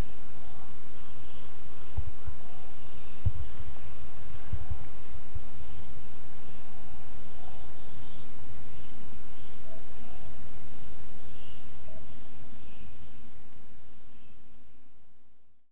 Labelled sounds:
Black-throated Green Warbler (Setophaga virens)
- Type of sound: song